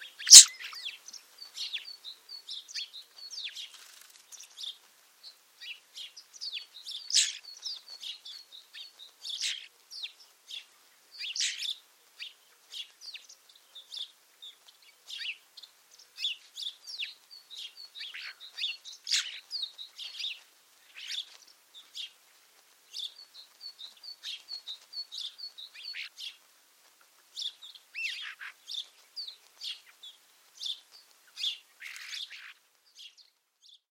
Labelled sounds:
Common Starling (Sturnus vulgaris)
- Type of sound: song